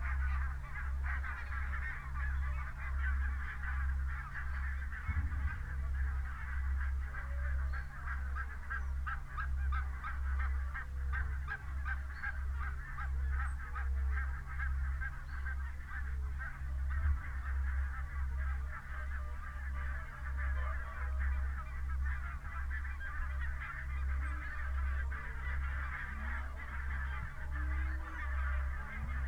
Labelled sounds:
Barnacle Goose (Branta leucopsis)